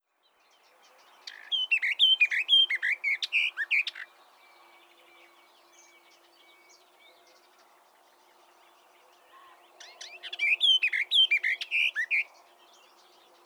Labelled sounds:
Western Orphean Warbler (Curruca hortensis)
- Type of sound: song
- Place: La Moraña (near Crespos), Ávila, Castile and León, Spain
- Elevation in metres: 950
- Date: 2023-05-12 08:15